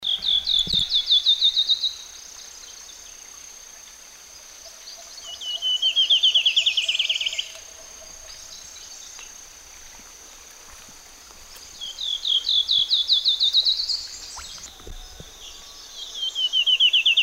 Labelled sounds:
Stripe-throated Jery (Neomixis striatigula)
- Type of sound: song
- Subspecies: sclateri
- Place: Andasibe, Perinet, Toamasina, Madagascar
- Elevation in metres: 950
- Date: 2013-11-04 10:00